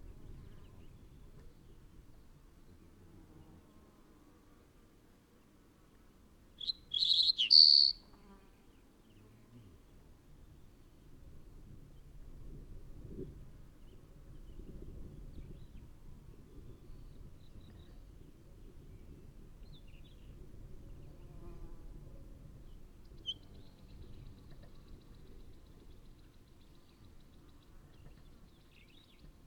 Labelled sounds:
Cinereous Bunting (Emberiza cineracea)
- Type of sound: song